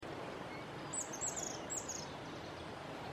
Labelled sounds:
Black-capped Tyrannulet (Phyllomyias nigrocapillus)
- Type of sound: call
- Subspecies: nigrocapillus
- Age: adult
- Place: Papallacta, Quijos, Napo, Ecuador
- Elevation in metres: 3400
- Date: 2017-05-22 08:20